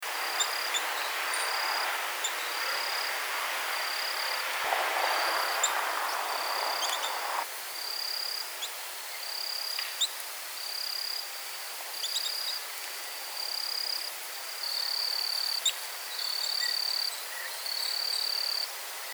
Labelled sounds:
New Guinea Thornbill (Acanthiza murina)
- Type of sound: call
- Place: Road to Lake Habbema c3300m, Indonesia
- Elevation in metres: 3500
- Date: 2014-07-13 16:03